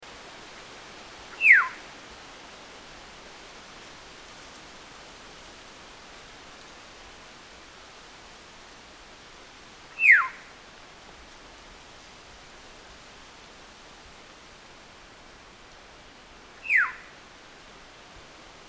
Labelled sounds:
Black-hooded Oriole (Oriolus xanthornus)
- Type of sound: call
- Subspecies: xanthornus
- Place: Andong Bor Community Forest, Oddar Meanchey Province, Cambodia
- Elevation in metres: 60
- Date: 2010-11-08 08:45